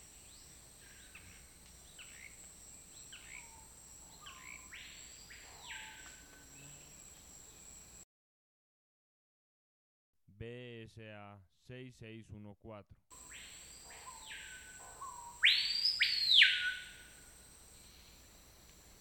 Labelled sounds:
Screaming Piha (Lipaugus vociferans)